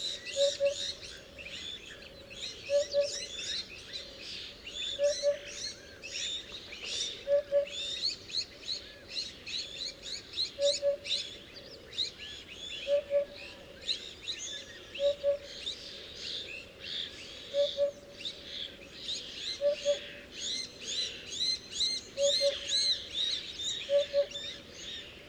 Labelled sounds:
Eurasian Hoopoe (Upupa epops)
- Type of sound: song